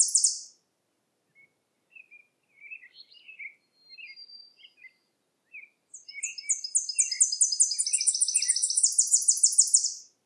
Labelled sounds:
Tennessee Warbler (Leiothlypis peregrina)
- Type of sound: song